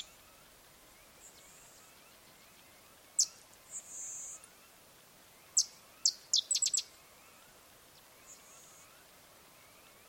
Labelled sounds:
Sedge Wren (Cistothorus stellaris)
- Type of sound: song